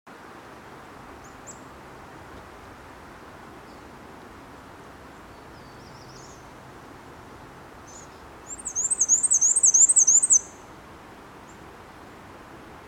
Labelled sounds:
Black-and-white Warbler (Mniotilta varia)
- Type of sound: song
- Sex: male
- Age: adult
- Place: Grater Woods Conservation Area, Merrimack, Hillsborough County, New Hampshire, United States
- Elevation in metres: 90
- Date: 2020-05-16 14:00
- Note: Singing while foraging on the trunk of a hemlock tree